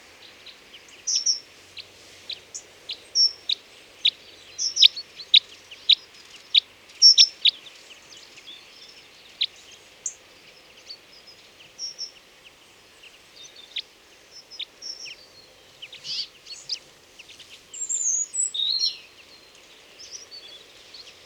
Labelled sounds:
Red Crossbill (Loxia curvirostra)
- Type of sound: flight call
- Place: Héliport CROSS Gris Nez (near Audinghen), Pas-de-Calais, Hauts-de-France, France
- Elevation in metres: 50
- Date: 2021-10-17 09:00